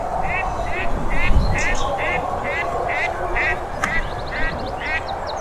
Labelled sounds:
Gadwall (Mareca strepera)
- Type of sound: call
- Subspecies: strepera
- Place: Broadland, Norfolk, England, United Kingdom
- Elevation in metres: 0
- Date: 2017-04-17 07:30